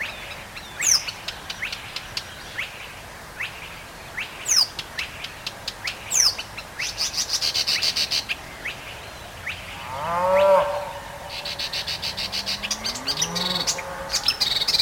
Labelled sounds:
Marsh Warbler (Acrocephalus palustris)
- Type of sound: song